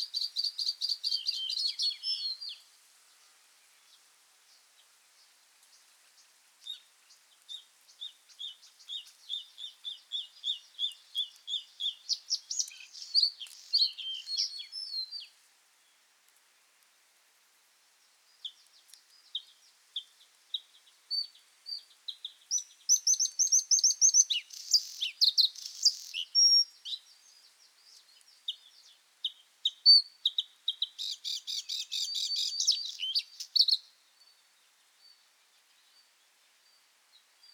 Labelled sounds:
Bluethroat (Luscinia svecica)
- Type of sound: song